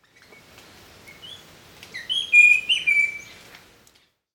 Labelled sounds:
Crimson Rosella (Platycercus elegans)
- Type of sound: song
- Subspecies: elegans
- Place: Barren Grounds, New South Wales, Australia
- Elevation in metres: 600
- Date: 2013-11-24 10:30